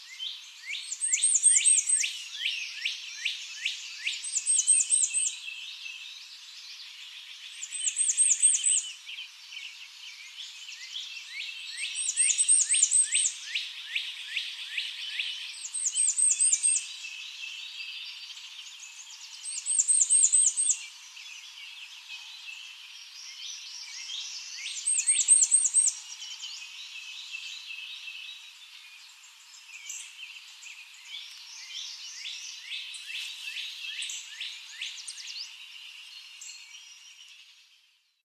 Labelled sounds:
Cape May Warbler (Setophaga tigrina)
- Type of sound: song